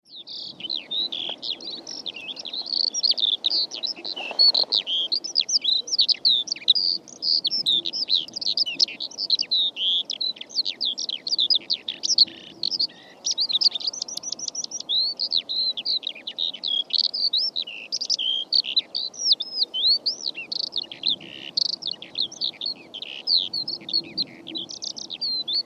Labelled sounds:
Eurasian Skylark (Alauda arvensis)
- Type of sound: song
- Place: Alto das Rabadeiras, Forcarei, Galicia, Spain
- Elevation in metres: 700
- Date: 2022-02-28 11:00